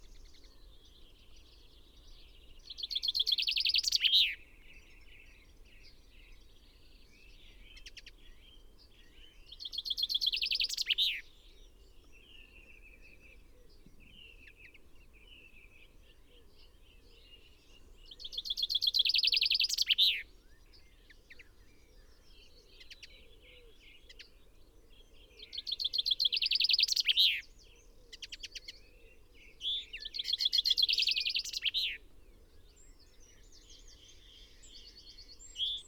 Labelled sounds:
Common Chaffinch (Fringilla coelebs)
- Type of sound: song
- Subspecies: coelebs
- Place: Ryedale District, (near Helperthorpe), North Yorkshire, England, United Kingdom
- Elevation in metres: 80
- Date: 2020-05-14 07:01